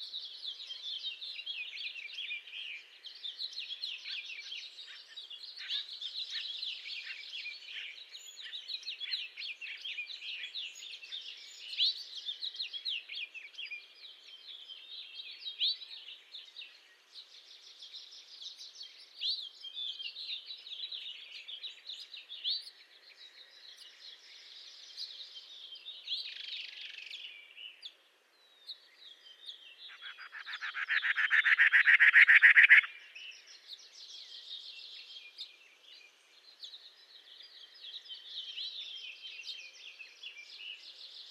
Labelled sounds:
Cactus Wren (Campylorhynchus brunneicapillus)
- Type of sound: song